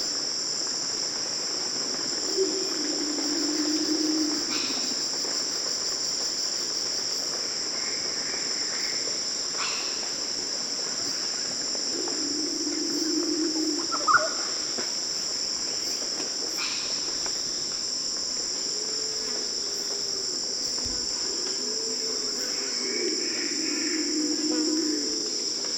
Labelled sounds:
Dusky-brown Oriole (Oriolus phaeochromus)
- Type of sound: song